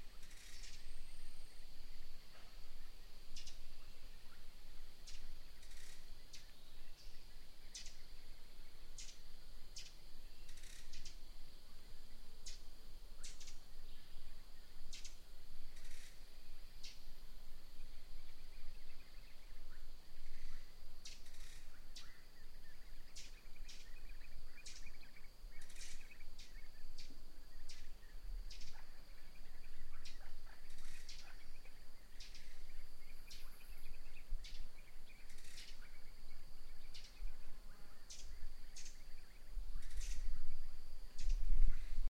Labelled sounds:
Fulvous-crested Tanager (Tachyphonus surinamus)
- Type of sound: call